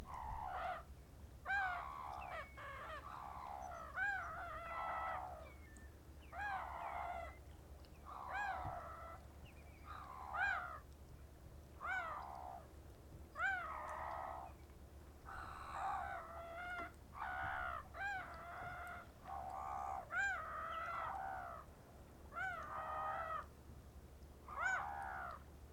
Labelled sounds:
Black-headed Gull (Chroicocephalus ridibundus)
- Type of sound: call
- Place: Arrondissement des Sables-d'Olonne (near La Faute-sur-Mer), Vendée, Pays de la Loire, France
- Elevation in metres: 0
- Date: 2021-09-23 10:00
- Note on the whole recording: Extract from a long sequence of calls by 2 gulls sitting on the water